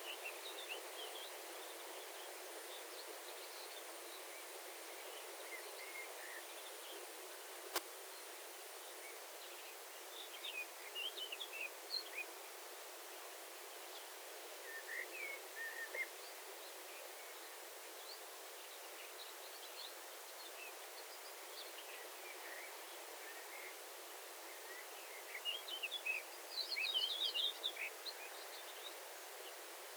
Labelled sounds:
Common Whitethroat (Curruca communis)